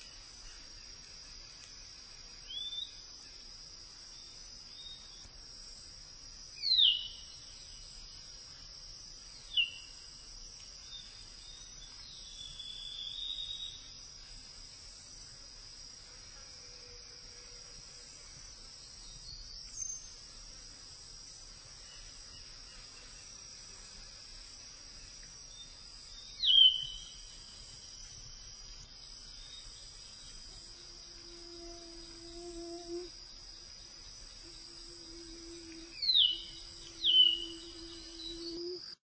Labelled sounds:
Band-tailed Manakin (Pipra fasciicauda)
- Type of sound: song